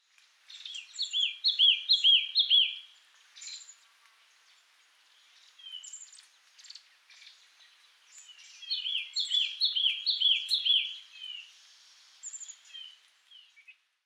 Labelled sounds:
Yellow-cheeked Tit (Machlolophus spilonotus)
- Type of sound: song
- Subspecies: rex
- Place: Phou Sam Soum, Xiangkhouang, Laos
- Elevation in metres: 2400
- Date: 2021-01-19 16:40